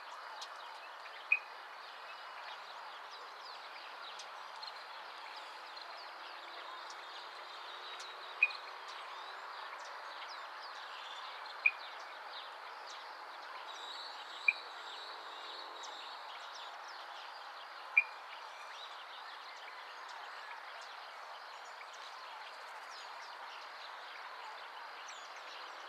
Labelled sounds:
Red-winged Blackbird (Agelaius phoeniceus)